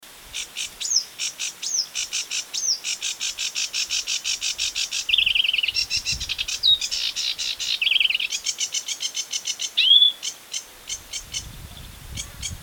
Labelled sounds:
Sedge Warbler (Acrocephalus schoenobaenus)
- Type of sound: song
- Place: Clenchwarton Marsh, Terrington, Norfolk, United Kingdom
- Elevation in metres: 3
- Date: 2010-06-27 08:50